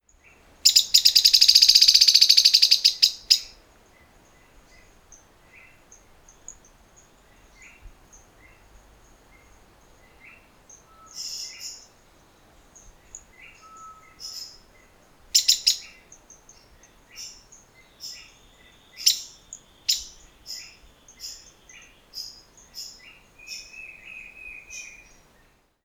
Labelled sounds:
Rufous-breasted Leaftosser (Sclerurus scansor)
- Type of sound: call, song
- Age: adult
- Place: Santo André, Santo André, São Paulo, Brazil
- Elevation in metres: 900
- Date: 2020-10-10 18:00